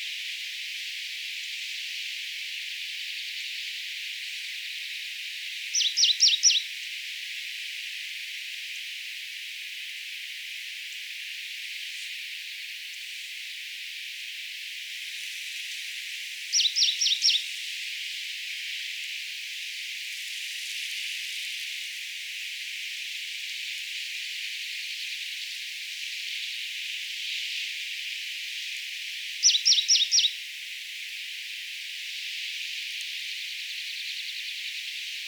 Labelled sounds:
Dusky Warbler (Phylloscopus fuscatus)
- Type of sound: song